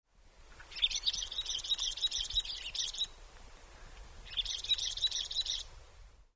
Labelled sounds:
Greater Yellow Finch (Sicalis auriventris)
- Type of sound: song
- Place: Below Valle Nevado, Chile
- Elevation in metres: 2700
- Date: 2007-11-01 10:00